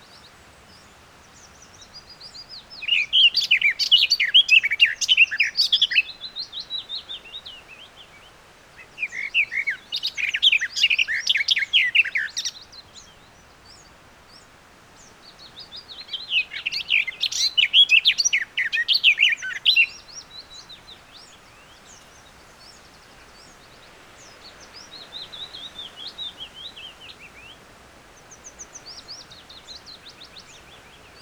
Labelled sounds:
Garden Warbler (Sylvia borin)